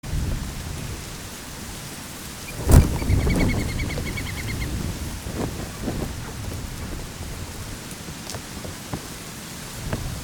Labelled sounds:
Eurasian Whimbrel (Numenius phaeopus)
- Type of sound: call
- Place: Apanasenkovskiy rayon, Stavropolskiy kray, Russian Federation
- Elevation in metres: 10
- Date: 2017-04-13 20:00